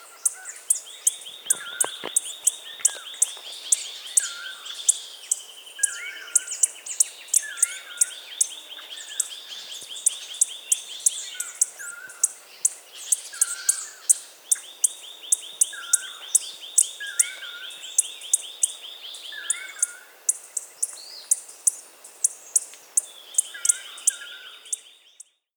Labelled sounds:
Blue-black Grassquit (Volatinia jacarina)
- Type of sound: alarm call, call
- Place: Mana Dulce, Cundinamarca, Colombia
- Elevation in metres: 380
- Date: 2020-05-16 07:30